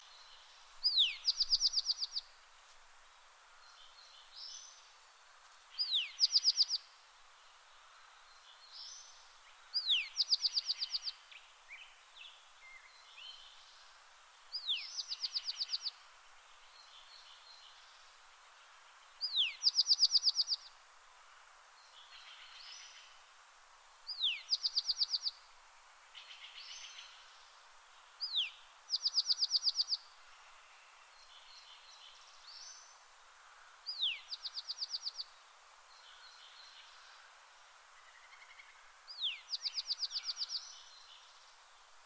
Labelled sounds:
Yellow-eyed Junco (Junco phaeonotus)
- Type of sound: song
- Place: Rustler Park, Chiricahua Mountains, Cochise County, Arizona, United States
- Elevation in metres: 2570
- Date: 2007-07-06 06:51
- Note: Not the same individual as XC14247. This song type includes a terminal trill